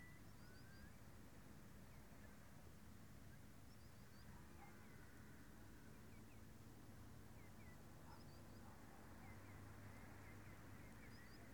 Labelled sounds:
Common Sandpiper (Actitis hypoleucos)
- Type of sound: flight call
- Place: Ballycotton, County Cork, Ireland
- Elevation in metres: 0
- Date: 2020-06-18 05:30